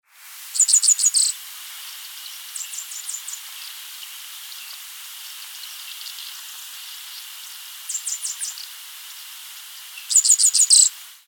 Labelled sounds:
Rusty Flowerpiercer (Diglossa sittoides)
- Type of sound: song
- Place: Comarapa, Bolivia
- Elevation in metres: 3300
- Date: 1999-01-17